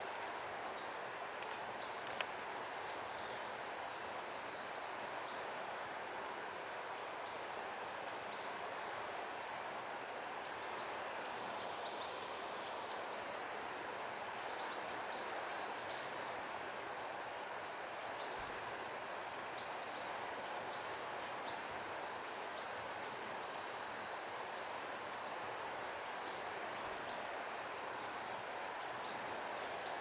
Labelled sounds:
White-winged Tanager (Piranga leucoptera)
- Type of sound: song
- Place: Cascadas de Don Juan, Jujutla, Ahuachapan, El Salvador
- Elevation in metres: 950
- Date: 2015-09-26 17:30
- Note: At least four birds in a tree, males and females, possible foraging